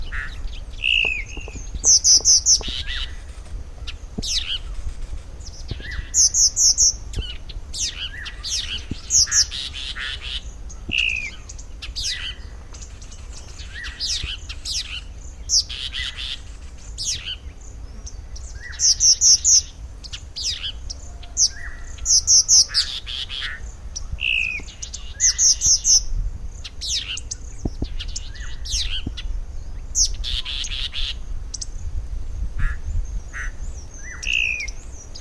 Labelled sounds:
Green-backed Honeybird (Prodotiscus zambesiae)
- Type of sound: call
- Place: Lazy J Ranch, Lusaka, Zambia
- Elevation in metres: 1300
- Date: 2016-01-10 09:30
- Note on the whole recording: Bird hopping and flying around in the crown of a tree